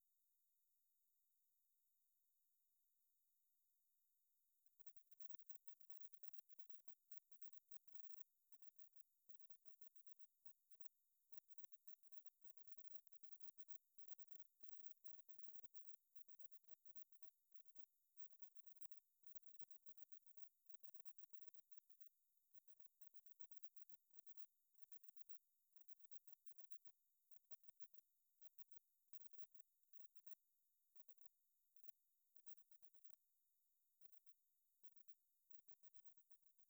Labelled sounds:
Ligurian Alpine Bush-cricket (Anonconotus ligustinus)
- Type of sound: courtship song